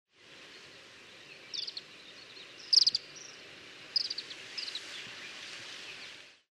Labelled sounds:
African Palm Swift (Cypsiurus parvus)
- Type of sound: call
- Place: Cheetah Inn area, Hoedspruit, Limpopo, South Africa
- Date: 2013-02-11 06:00